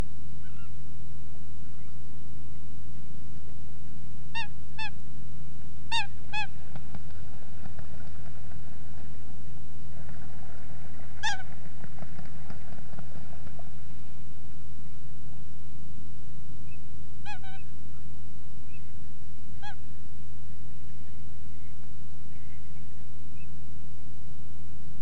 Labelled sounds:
Eurasian Coot (Fulica atra)
- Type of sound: nocturnal flight call
- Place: Tacumshane, Wexford, County Wexford, Ireland
- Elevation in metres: 0
- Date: 2022-04-29 02:00